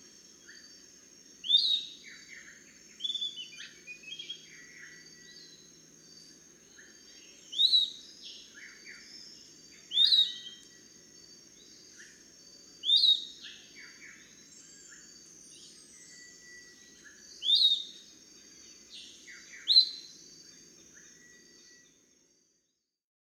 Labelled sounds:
Piratic Flycatcher (Legatus leucophaius)